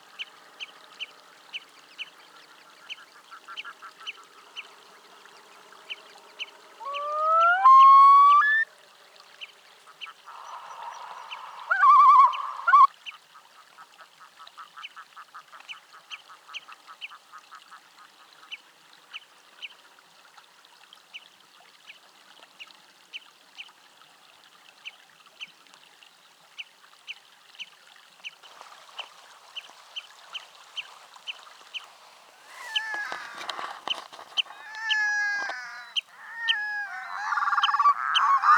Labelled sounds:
Red-throated Loon (Gavia stellata)
- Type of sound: flight call, song
- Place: Reykhólar, Westfjords Region, Iceland
- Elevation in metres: 10
- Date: 2018-07-18 23:00